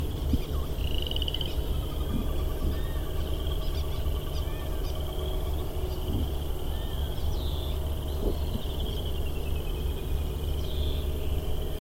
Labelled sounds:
Boreal Chorus Frog (Pseudacris maculata)